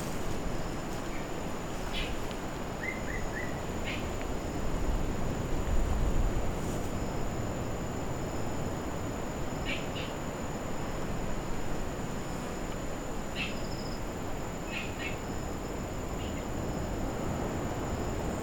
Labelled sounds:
Cook Reed Warbler (Acrocephalus kerearako)